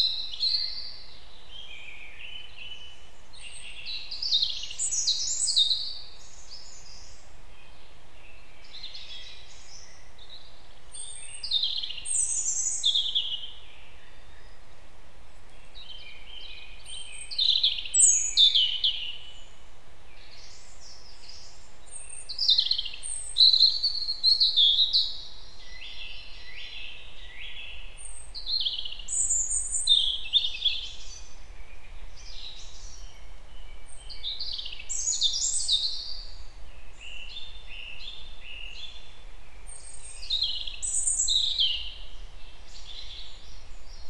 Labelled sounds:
European Robin (Erithacus rubecula)
- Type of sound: song